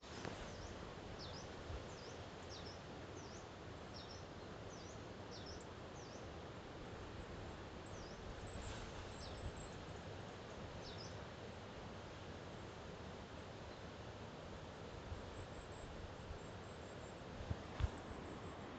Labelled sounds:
Hume's Leaf Warbler (Phylloscopus humei)
- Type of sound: call
- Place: Faludden, Gotland, Gotlands län, Sweden
- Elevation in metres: 0
- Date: 2020-09-27 09:00
- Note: Together with a Yellow-browed warbler, both calling